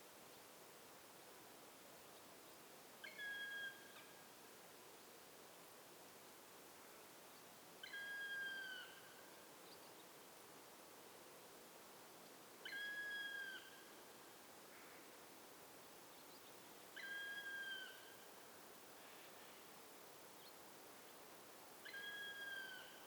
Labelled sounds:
Black Woodpecker (Dryocopus martius)
- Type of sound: call